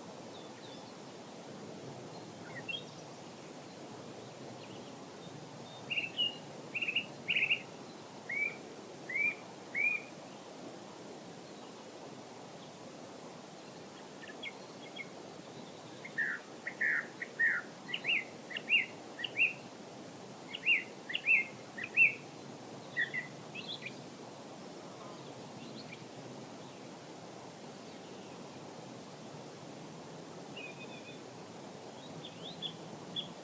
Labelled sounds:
Song Thrush (Turdus philomelos)
- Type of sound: song